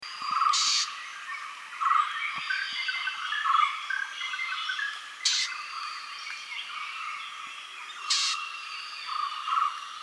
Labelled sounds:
Paddyfield Warbler (Acrocephalus agricola)
- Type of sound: call
- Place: Thattekad Bird Sanctuary nr Periyar River, Ernakulam, Kerala, India
- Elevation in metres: 60
- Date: 2016-02-02 07:56